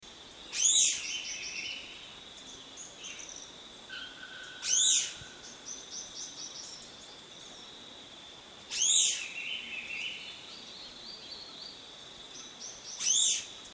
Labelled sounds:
Large-tailed Antshrike (Mackenziaena leachii)
- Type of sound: call
- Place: Araponga, Minas Gerais, Brazil
- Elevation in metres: 950
- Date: 2013-06-23 08:00